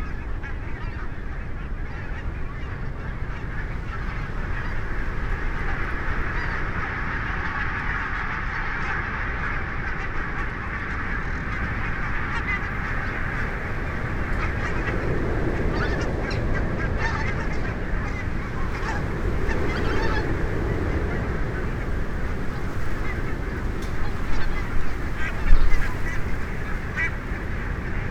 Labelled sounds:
Barnacle Goose (Branta leucopsis)